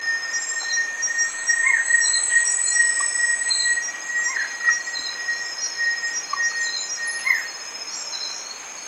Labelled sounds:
Rusty Tinamou (Crypturellus brevirostris)
- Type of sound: song
- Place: Kourou, piste de la Montagne Plomb, French Guiana
- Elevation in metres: 10
- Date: 2018-10-14 06:00
- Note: At dawn. One isolated song